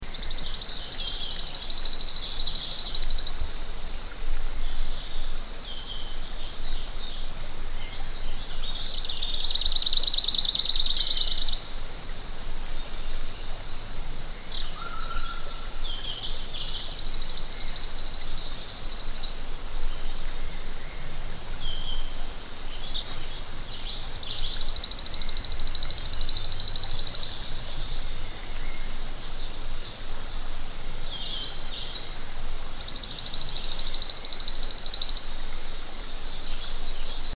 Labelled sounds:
Emei Leaf Warbler (Phylloscopus emeiensis)
- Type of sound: song
- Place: Foping Nature Reserve, Qinling Mountains, Shaanxi, China
- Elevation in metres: 1550
- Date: 2012-05-20 09:15